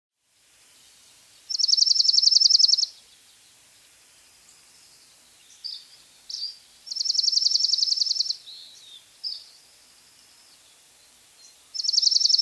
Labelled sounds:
Dark-eyed Junco (Junco hyemalis)
- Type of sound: song
- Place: Ellis Rd, Amador County, California, United States
- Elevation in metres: 1900
- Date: 2022-05-19 07:05